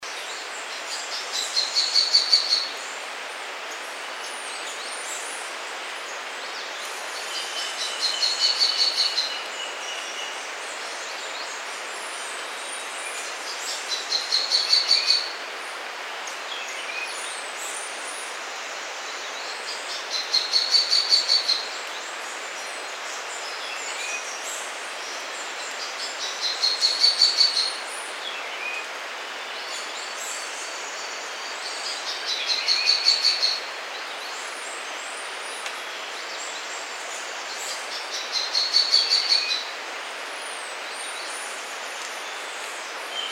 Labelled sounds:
Uniform Treehunter (Thripadectes ignobilis)
- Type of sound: song
- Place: Milpe, Pichincha, Ecuador
- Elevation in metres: 1100
- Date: 2004-04-10 06:19